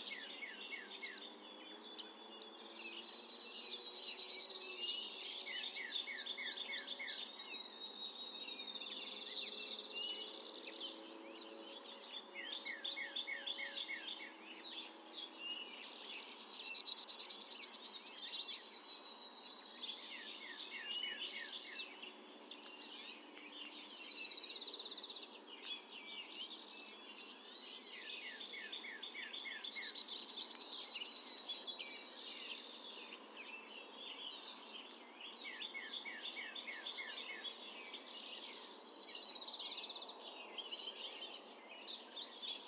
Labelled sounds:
Prairie Warbler (Setophaga discolor)
- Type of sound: song